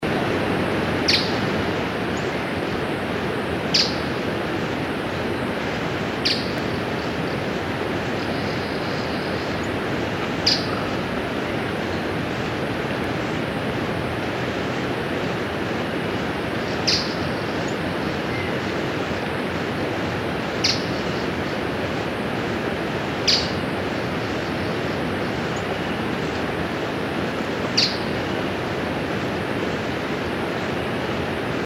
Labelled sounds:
Flammulated Treehunter (Thripadectes flammulatus)
- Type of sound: call
- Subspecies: flammulatus
- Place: Napo: 3.5 km SE Cosanga, Ecuador
- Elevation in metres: 2100
- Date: 1997-03-11 18:45